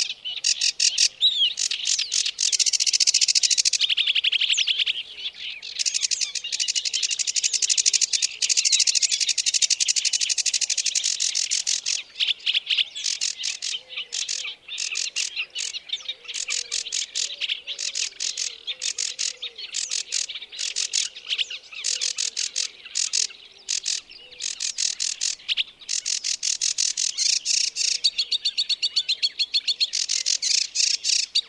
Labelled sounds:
Sedge Warbler (Acrocephalus schoenobaenus)
- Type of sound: song